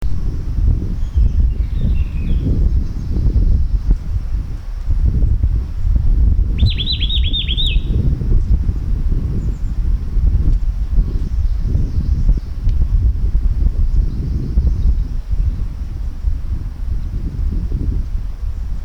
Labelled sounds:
Chin Hills Wren-Babbler (Spelaeornis oatesi)
- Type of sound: call
- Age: adult
- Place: Matupi (near Longat), Mindat, Chin State, Myanmar
- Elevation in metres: 480
- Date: 2012-11-21 17:00